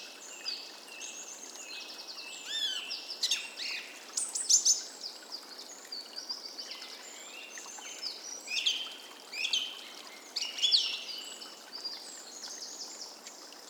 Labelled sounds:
Song Thrush (Turdus philomelos)
- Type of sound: song